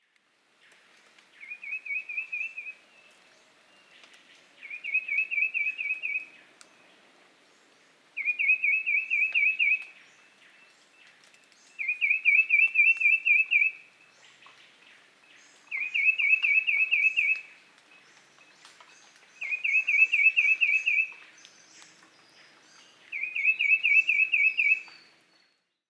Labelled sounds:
Mountain Mouse-warbler (Origma robusta)
- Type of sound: song
- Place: near Kumul Lodge, Enga province, Papua New Guinea
- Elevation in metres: 2400
- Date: 2012-07-24 08:30